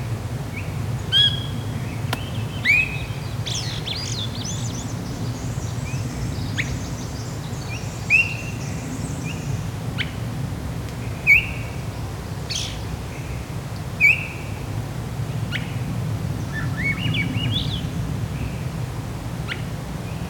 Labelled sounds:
Swainson's Thrush (Catharus ustulatus)